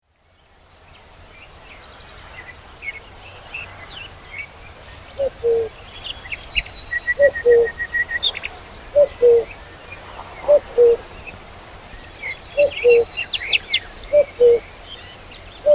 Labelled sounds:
Common Cuckoo (Cuculus canorus)
- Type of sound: call, song
- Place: Sveti Iliya, Strelcha, Pazardzhik Province, Bulgaria
- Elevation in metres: 480
- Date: 2015-05-03 20:21